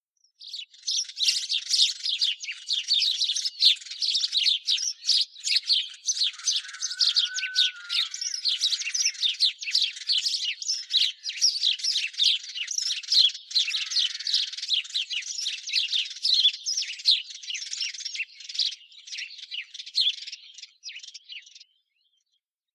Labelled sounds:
House Sparrow (Passer domesticus)
- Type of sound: calls of a flock
- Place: Albé, Bas-Rhin, Alsace, France
- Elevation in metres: 320
- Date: 2016-05-07 06:35